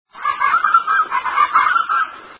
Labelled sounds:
Rufous-vented Chachalaca (Ortalis ruficauda)
- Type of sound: song
- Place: Arauca, Arauca, Colombia
- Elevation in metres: 100
- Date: 2014-02-16 08:00